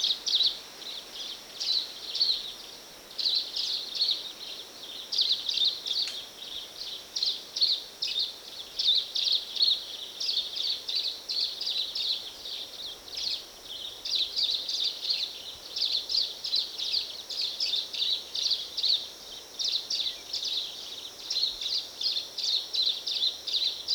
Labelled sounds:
Mauritius Grey White-eye (Zosterops mauritianus)
- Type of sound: call